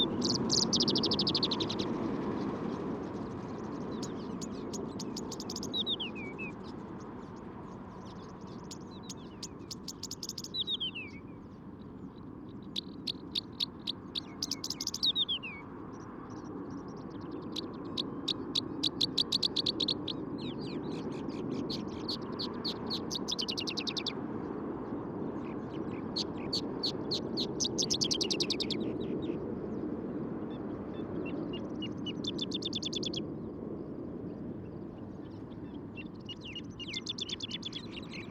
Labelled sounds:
Singing Bush Lark (Mirafra cantillans)
- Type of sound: song
- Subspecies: simplex
- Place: Alsaruriyah, Abu ʽArish, Jazan Province, Saudi Arabia
- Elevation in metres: 30
- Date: 2024-02-27 08:00